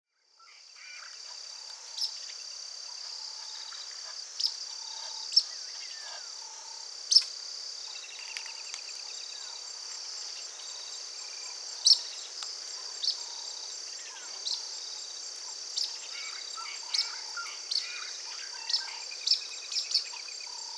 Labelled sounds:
Pied Kingfisher (Ceryle rudis)
- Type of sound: call
- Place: Manyeleti Game Reserve, South Africa
- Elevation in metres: 360
- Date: 2023-08-30 17:30